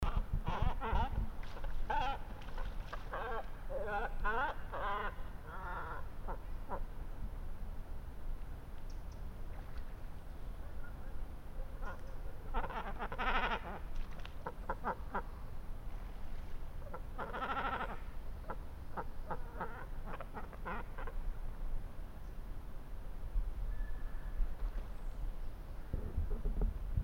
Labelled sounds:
Great Cormorant (Phalacrocorax carbo)
- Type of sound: call
- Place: Olsztyn, Olsztyn, warmińsko-mazurskie, Poland
- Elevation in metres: 100
- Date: 2018-11-11 08:00